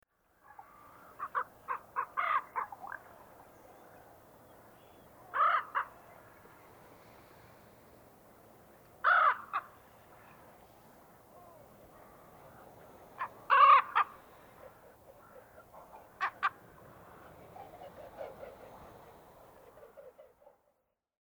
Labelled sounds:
Northern Raven (Corvus corax)
- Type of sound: call
- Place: Giske, Møre og Romsdal, Norway
- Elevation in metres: 0
- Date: 2013-03-21 09:00